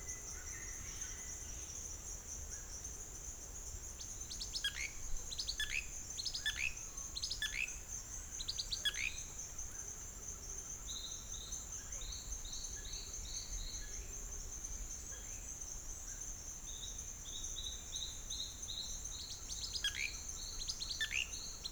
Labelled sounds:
Blue-crowned Manakin (Lepidothrix coronata)
- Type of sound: song